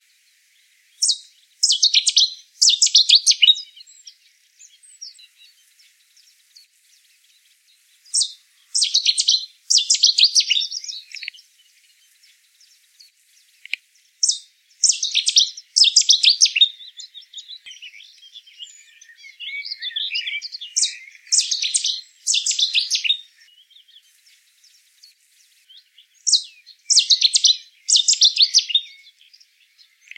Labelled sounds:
Cetti's Warbler (Cettia cetti)
- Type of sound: song
- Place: Bloemendaal, Bloemendaal, North Holland, Netherlands
- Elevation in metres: 10
- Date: 2013-04-27 10:00